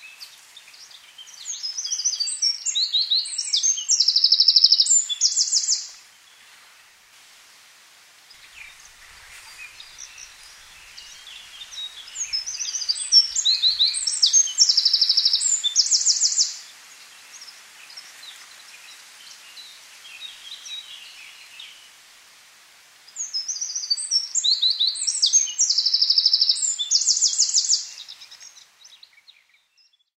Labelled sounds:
Eurasian Wren (Troglodytes troglodytes)
- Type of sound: song